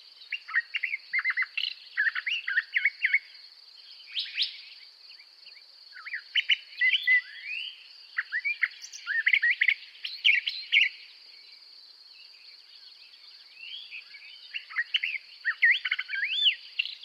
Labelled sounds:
Curve-billed Thrasher (Toxostoma curvirostre)
- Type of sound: song